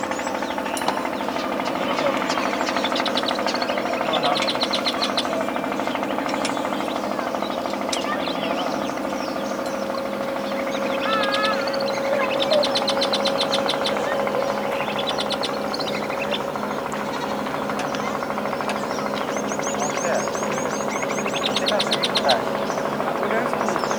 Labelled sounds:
Grey-headed Kingfisher (Halcyon leucocephala)
- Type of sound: call
- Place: North Karachuonyo (near Kendu Bay), East Karachuonyo, Homa Bay County, Kenya
- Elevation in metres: 1200
- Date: 2023-05-30 16:30